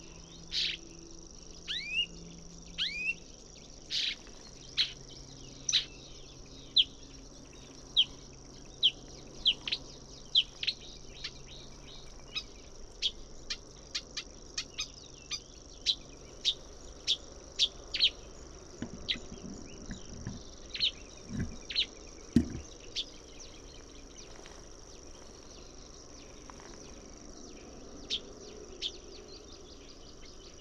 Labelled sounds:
Marsh Warbler (Acrocephalus palustris)